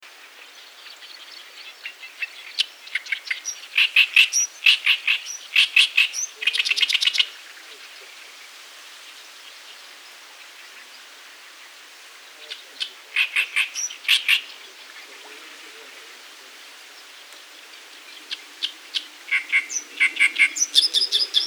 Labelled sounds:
Oriental Reed Warbler (Acrocephalus orientalis)
- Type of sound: song
- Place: Cape Nanhui, China
- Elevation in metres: 0
- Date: 2019-05-15 10:15